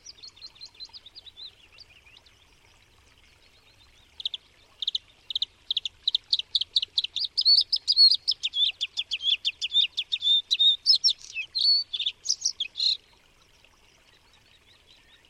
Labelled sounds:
Bluethroat (Luscinia svecica)
- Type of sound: song